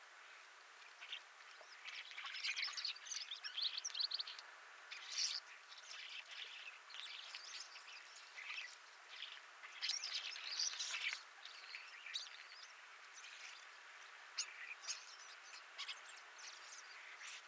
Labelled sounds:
Common Starling (Sturnus vulgaris)